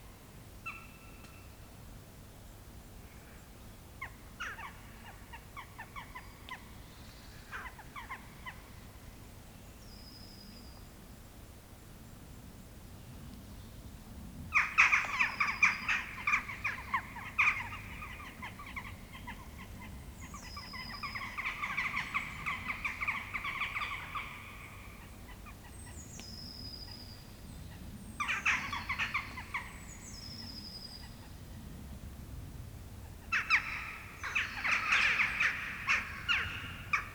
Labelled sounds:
Western Jackdaw (Coloeus monedula)
- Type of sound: call